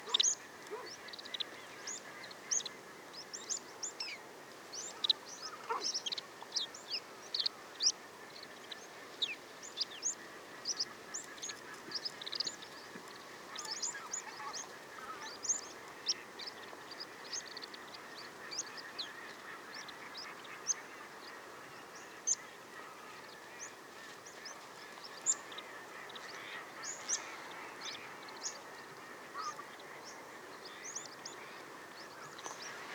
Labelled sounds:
Lapland Longspur (Calcarius lapponicus)
- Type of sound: call, flight call
- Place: Marck, Pas-de-Calais, Hauts-de-France, France
- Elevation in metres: 0
- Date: 2020-10-03 14:00